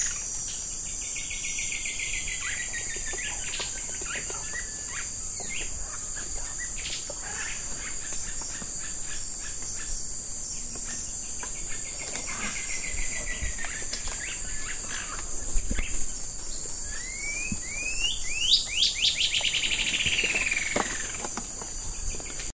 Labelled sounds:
Cinereous Antshrike (Thamnomanes caesius)
- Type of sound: song